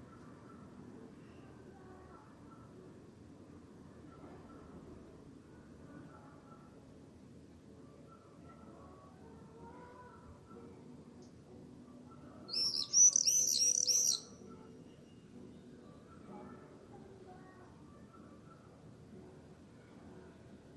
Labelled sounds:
Common Swift (Apus apus)
- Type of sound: duet